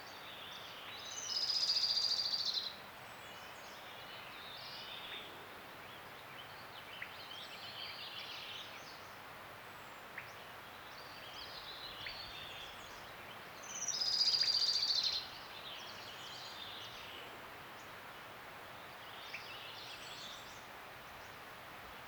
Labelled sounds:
Orange-crowned Warbler (Leiothlypis celata)
- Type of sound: song
- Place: Domano Park, Canada
- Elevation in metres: 600
- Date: 2022-06-12 06:00